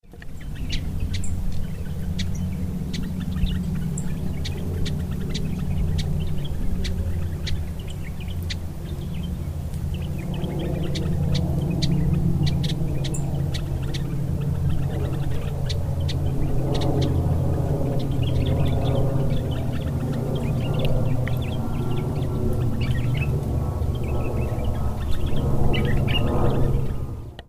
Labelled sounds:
Plain Leaf Warbler (Phylloscopus neglectus)
- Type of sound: call
- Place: Lulu Island, Abu Dhabi, United Arab Emirates
- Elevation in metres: 0
- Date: 2014-12-02 09:30
- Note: Same individual as XC206834; brought a closer by a little playback. Foraging in low canopy of shady mesquite clump